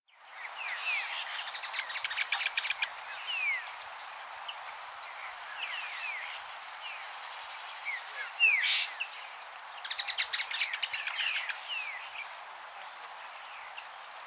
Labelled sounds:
Necklaced Spinetail (Synallaxis stictothorax)
- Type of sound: call
- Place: Bosque Pomac, Lambayeque, Peru
- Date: 2007-12-24 12:50
- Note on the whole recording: ID certainty 100%. (Archiv. tape 521 side A track 68 seq. A)